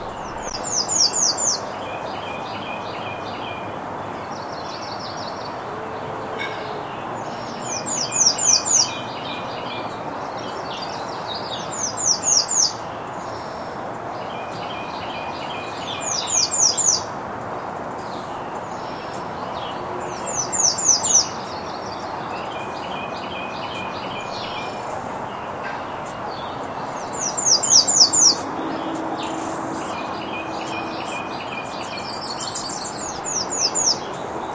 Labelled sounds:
Cape May Warbler (Setophaga tigrina)
- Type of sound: song
- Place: Sharp's Ridge Memorial Park, Knoxville, Tennessee, United States
- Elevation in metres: 400
- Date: 2014-04-26 11:00